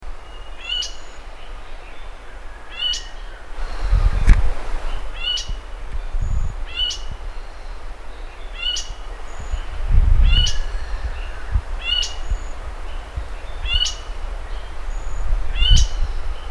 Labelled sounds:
Olive Bulbul (Iole viridescens)
- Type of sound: call
- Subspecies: viridescens
- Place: Taksinmaharat national park, Tambon Mae Tho, Amphoe Mueang Tak, Chang Wat Tak, Thailand
- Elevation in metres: 550
- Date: 2011-11-28 17:00